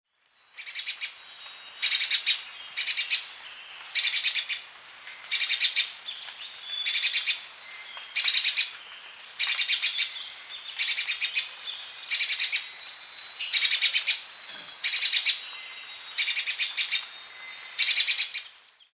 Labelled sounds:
Grey-breasted Spiderhunter (Arachnothera modesta)
- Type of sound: call
- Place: Bala, Thailand
- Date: 2003-07-22